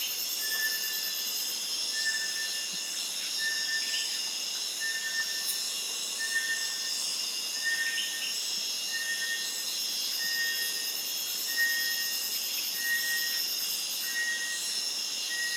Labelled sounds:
Bartlett's Tinamou (Crypturellus bartletti)
- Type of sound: song